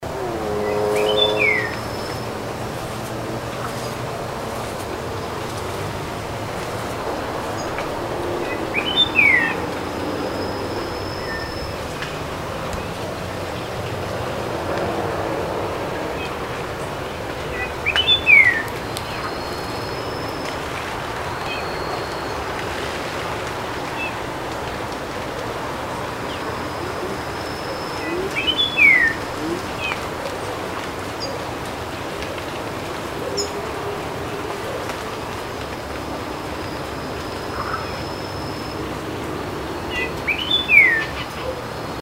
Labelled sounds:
Cinnamon-bellied Saltator (Saltator grandis)
- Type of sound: song
- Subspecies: grandis
- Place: Hotel Bougainvillea, San Jose, Costa Rica
- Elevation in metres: 1200
- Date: 2012-06-28